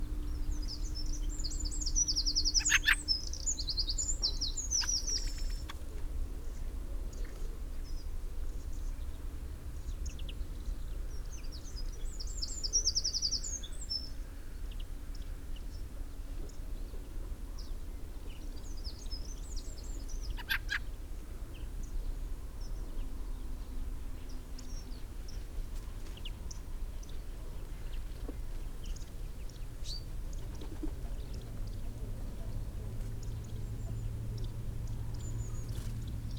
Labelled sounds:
Fieldfare (Turdus pilaris)
- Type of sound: call
- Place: Ryedale District (near West Lutton), North Yorkshire, England, United Kingdom
- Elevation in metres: 100
- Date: 2011-11-19 09:12